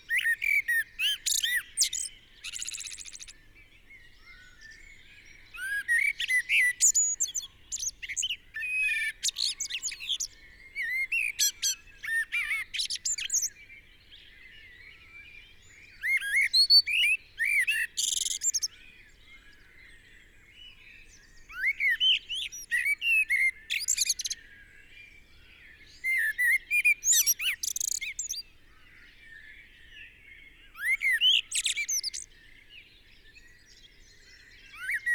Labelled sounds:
Common Blackbird (Turdus merula)
- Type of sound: song